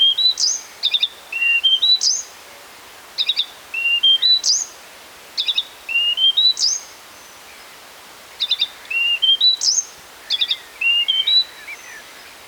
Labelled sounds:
Blyth's Reed Warbler (Acrocephalus dumetorum)
- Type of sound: song